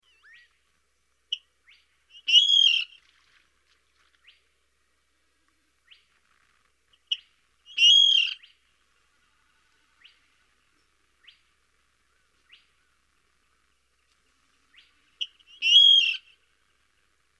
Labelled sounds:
Water Rail (Rallus aquaticus)
- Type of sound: call, call from female
- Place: Ryholm, Västergötland, Sweden
- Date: 2006-04-26